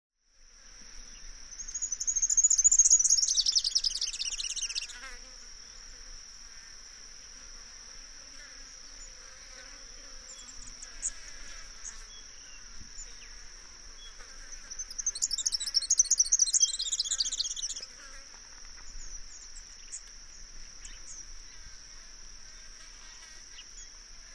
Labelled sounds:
Splendid Fairywren (Malurus splendens)
- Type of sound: song
- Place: Old Calder Highway, Hattah, Victoria, Australia
- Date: 2023-10-19 18:00